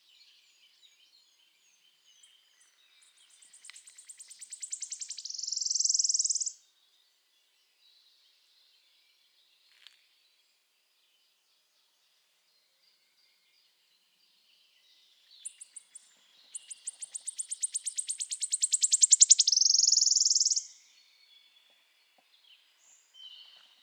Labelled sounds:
Wood Warbler (Phylloscopus sibilatrix)
- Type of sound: song
- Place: Forêt Domaniale des Trois Pignons (near Arbonne-la-Forêt), Seine-et-Marne, Île-de-France, France
- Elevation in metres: 70
- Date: 2019-05-19 07:00